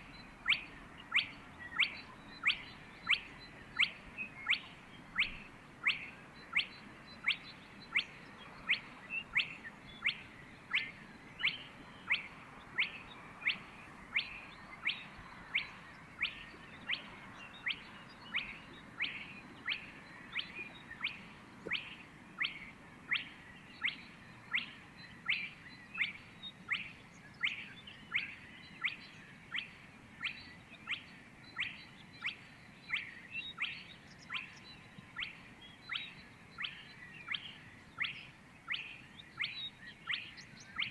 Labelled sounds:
Spotted Crake (Porzana porzana)
- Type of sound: song